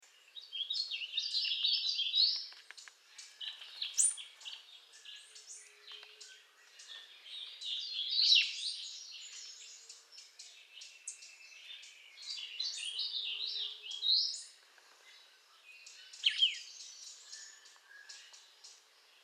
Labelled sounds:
Warbling Vireo (Vireo gilvus)
- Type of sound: song
- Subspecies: brewsteri
- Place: Reserva Ecológica Sierra de San Juan--La Noria, Nayarit, Mexico
- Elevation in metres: 1400
- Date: 2019-04-24 06:56
- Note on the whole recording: two birds singing; subspecies assumes that this is a local breeder, not a singing winterer or migrant